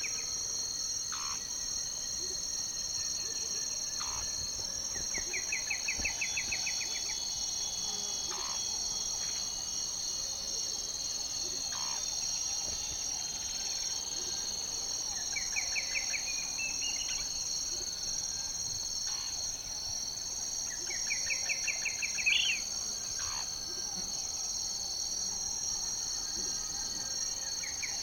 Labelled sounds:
Dusky Antbird (Cercomacroides tyrannina)